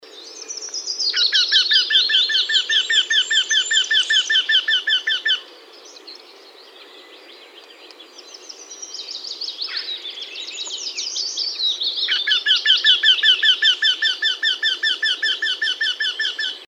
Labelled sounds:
Eurasian Wryneck (Jynx torquilla)
- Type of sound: song
- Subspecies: torquilla
- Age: adult
- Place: Mookerhei, Mook en Middelaar, Limburg, Netherlands
- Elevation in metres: 40
- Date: 2020-05-21 20:30
- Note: Heathland. Bird perching in top of small trees